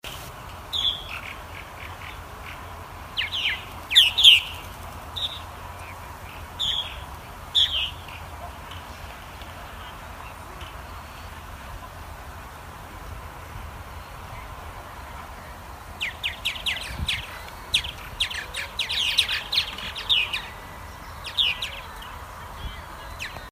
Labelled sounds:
Purple Martin (Progne subis)
- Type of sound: call
- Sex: female, male
- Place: Burlington Memorial Auditorium, Des Moines County, Iowa, United States
- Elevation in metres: 160
- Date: 2017-04-14 16:00
- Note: Multiple individuals calling from occupied nest boxes about 15ft above me. Amplified and high pass filter with Audacity